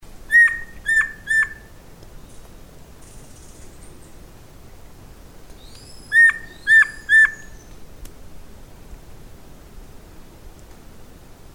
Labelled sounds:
Red-and-white Antpitta (Grallaria erythroleuca)
- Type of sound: song
- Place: Cusco, Manu, EB Wayqecha, Peru
- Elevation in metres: 2900
- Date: 2010-07-18 08:00